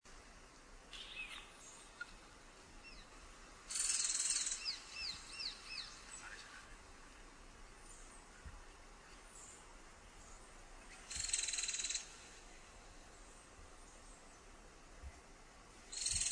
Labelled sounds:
Ferruginous Antbird (Drymophila ferruginea)
- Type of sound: call
- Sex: female, male
- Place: Itatiaia NP, RJ, Brazil
- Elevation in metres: 900
- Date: 2000-07-20 10:00
- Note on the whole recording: Calls of an antbird pair moving along a bamboo patch